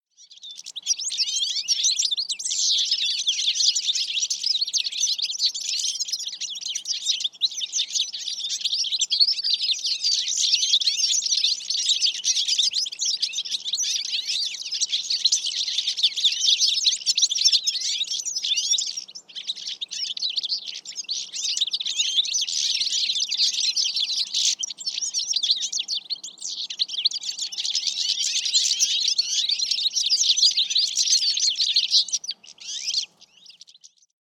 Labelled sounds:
European Goldfinch (Carduelis carduelis)
- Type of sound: call
- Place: Umeå stad, Västerbottens län, Sweden
- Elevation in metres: 10
- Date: 2021-01-08 08:30